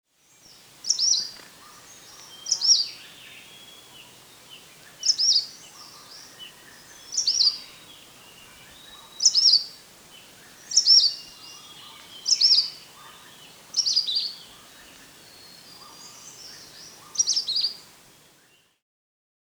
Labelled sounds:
Kloss's Leaf Warbler (Phylloscopus ogilviegranti)
- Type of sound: call
- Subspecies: klossi
- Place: Mount Lang Bian, Vietnam
- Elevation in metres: 2000